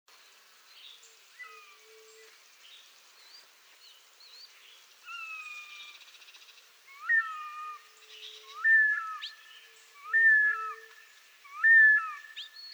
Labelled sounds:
Grey Hawk (Buteo plagiatus)
- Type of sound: song
- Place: Arroyo La Aduana, Álamos, Sonora, Mexico
- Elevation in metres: 500
- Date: 2016-03-20 09:50